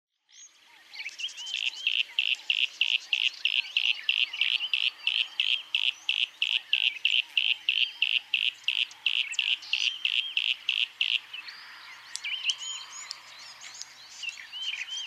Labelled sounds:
Brown-tailed Apalis (Apalis flavocincta)
- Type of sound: song
- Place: South of Yabello, Ethiopia
- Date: 2015-12-15 8:00